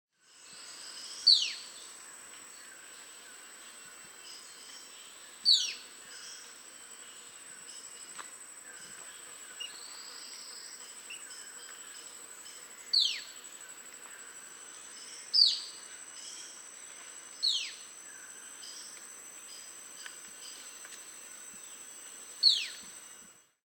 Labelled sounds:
Dot-winged Antwren (Microrhopias quixensis)
- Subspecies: virgatus